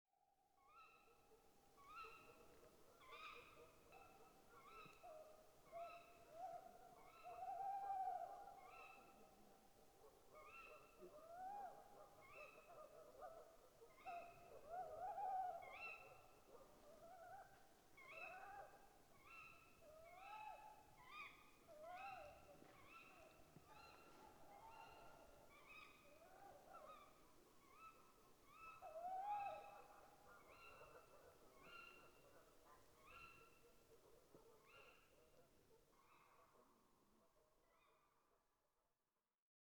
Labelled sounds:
Tawny Owl (Strix aluco)
- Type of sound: call, song
- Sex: female, male
- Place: Ryholm, Västergötland, Sweden
- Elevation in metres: 90
- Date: 2015-03-21 19:36